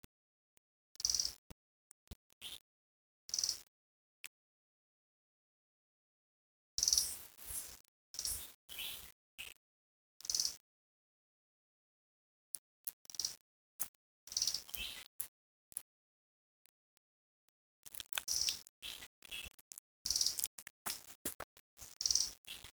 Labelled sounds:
Red-breasted Flycatcher (Ficedula parva)
- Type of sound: call